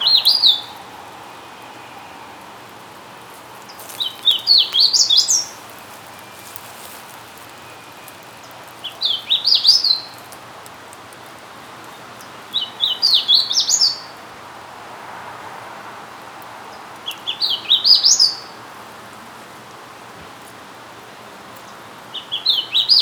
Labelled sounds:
Hooded Warbler (Setophaga citrina)
- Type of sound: song